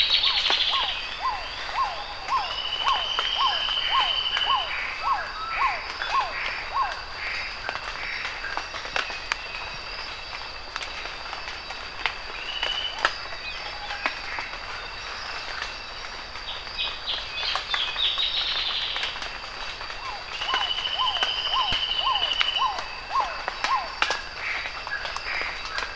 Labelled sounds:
Black-tailed Trogon (Trogon melanurus)
- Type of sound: song
- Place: Rio Cristalino Jungle Lodge, Mato Grosso, Brazil
- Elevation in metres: 200
- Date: 2005-07-21 06:00
- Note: ID certainty 100%. (Archiv. tape 371 side B track 48 seq. A)